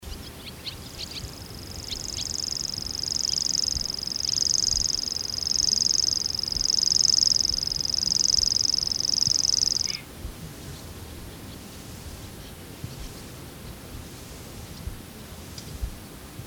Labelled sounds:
Common Grasshopper Warbler (Locustella naevia)
- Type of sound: song
- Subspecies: naevia
- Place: Fiil Sø, Denmark
- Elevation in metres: 0
- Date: 1982-07-27